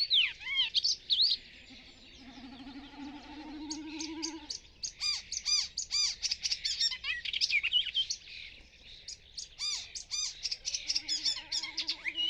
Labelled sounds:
Icterine Warbler (Hippolais icterina)
- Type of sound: song